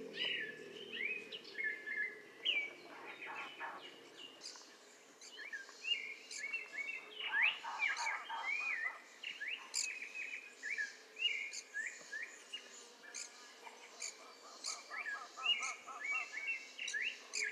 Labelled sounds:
White-throated Thrush (Turdus assimilis)
- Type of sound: song